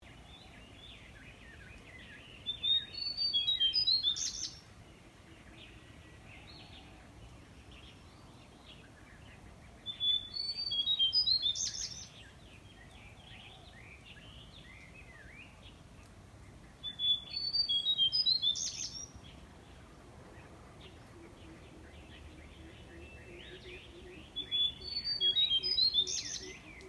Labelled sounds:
Lesser Shortwing (Brachypteryx leucophris)
- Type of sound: song
- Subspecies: carolinae
- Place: Doumen Hiking Trail, Kinmen, Taiwan
- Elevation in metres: 40
- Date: 2018-04-03 07:00